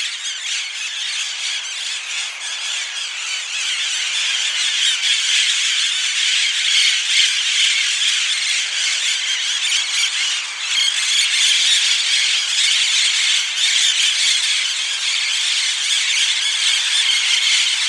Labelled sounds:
Green Parakeet (Psittacara holochlorus)
- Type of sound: call